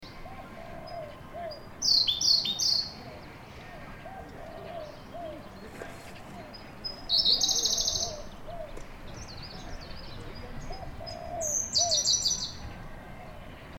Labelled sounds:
Siberian Blue Robin (Larvivora cyane)
- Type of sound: song
- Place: Tian tan Park, Beijing, China
- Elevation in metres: 50
- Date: 2020-06-07 7:00